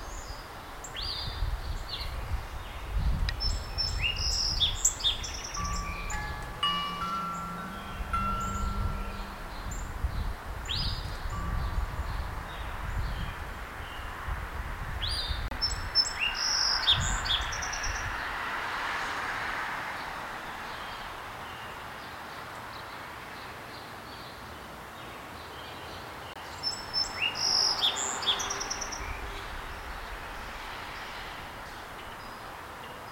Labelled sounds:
Song Sparrow (Melospiza melodia)
- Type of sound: song